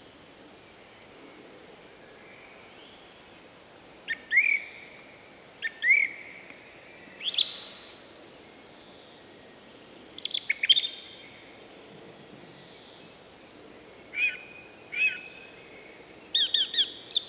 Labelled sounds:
Song Thrush (Turdus philomelos)
- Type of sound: song